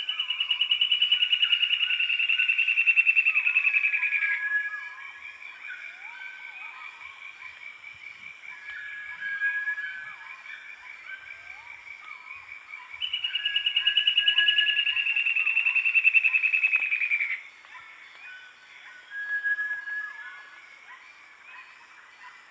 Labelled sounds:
White-browed Antbird (Myrmoborus leucophrys)